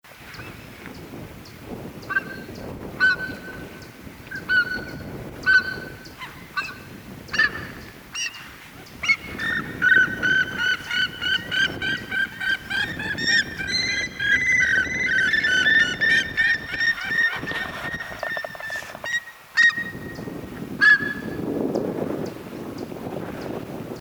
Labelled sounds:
Andean Gull (Chroicocephalus serranus)
- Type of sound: call
- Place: Tambo Condor, Distrito Metropolitano de Quito, Pichincha, Ecuador
- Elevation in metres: 3500
- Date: 2017-11-22 16:30
- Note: A group of gulls being flushed by our approach from a sandy beach on the edge of a river, about 60ft away